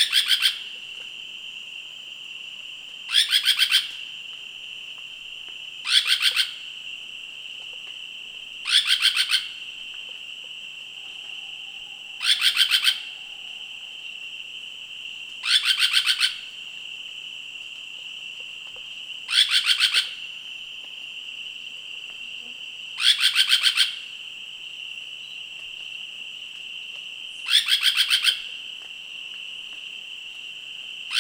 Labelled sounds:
Para Foliage-gleaner (Automolus paraensis)
- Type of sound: canto